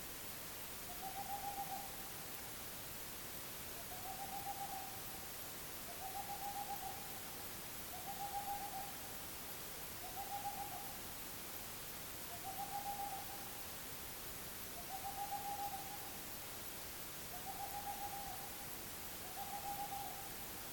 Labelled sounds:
Boreal Owl (Aegolius funereus)
- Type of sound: song